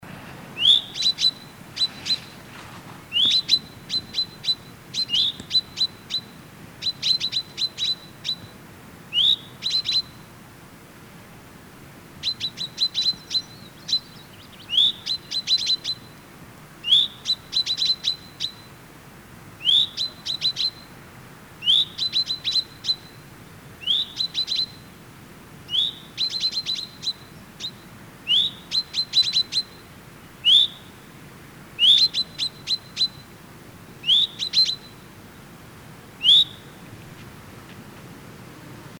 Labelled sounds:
Common Chaffinch (Fringilla coelebs)
- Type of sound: birds
- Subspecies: coelebs
- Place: Sweden Hallands Väderö 5 call, schreet-raincall and calls, Sweden
- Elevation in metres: 3
- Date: 2010-05-27 14:55